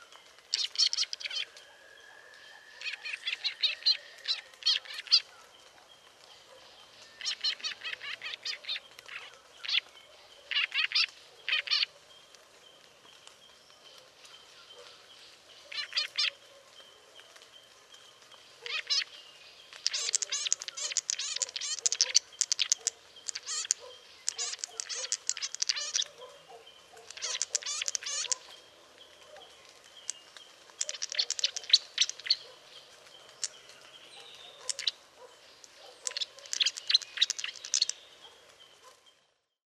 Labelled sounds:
Green-backed Camaroptera (Camaroptera brachyura)